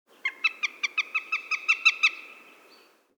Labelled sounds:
Northern Goshawk (Accipiter gentilis)
- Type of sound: song
- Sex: male
- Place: Hedsmossen, Hjo Västra Götaland, Sweden
- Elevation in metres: 180
- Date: 2014-03-16 07:57